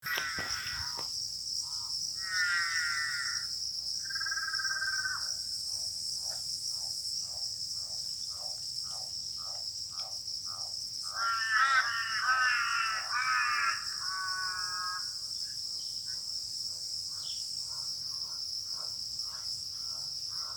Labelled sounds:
Torresian Crow (Corvus orru)
- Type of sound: duet, flight call, song
- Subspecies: cecilae
- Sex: female, male
- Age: adult
- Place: Leanyer, City of Darwin, Northern Territory, Australia
- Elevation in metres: 10
- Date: 2022-12-17 18:43
- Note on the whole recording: vocalisations of pair coming in to roost on dusk at top of telecommunications tower (they have a nest in one of the towers); first vocalisations from adjacent tower, then at 0:11 both birds make calls as they fly from one tower to the next (where I assume they will roost for the night); from 0:21 all vocalisations from tower with next; lots of antiphonal duetting; also calls of Green Tree Frog (Litoria caerulea)